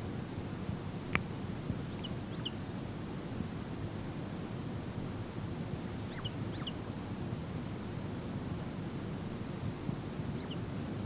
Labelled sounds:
Chiguanco Thrush (Turdus chiguanco)